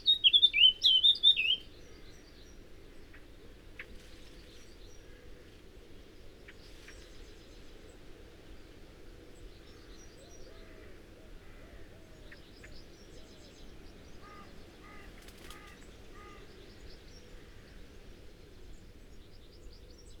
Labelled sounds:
Eurasian Blackcap (Sylvia atricapilla)
- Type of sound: song
- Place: Ryedale District (near Helperthorpe), North Yorkshire, England, United Kingdom
- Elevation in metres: 80
- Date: 2017-06-23 06:33